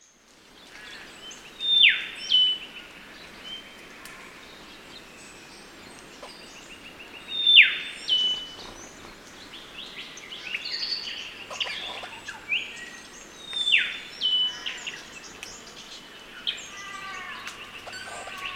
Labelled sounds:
Olive Whistler (Pachycephala olivacea)
- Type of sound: song
- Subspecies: macphersoniana
- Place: Barrington Tops, New South Wales, Australia
- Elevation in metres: 1400
- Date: 2014-11-03 08:30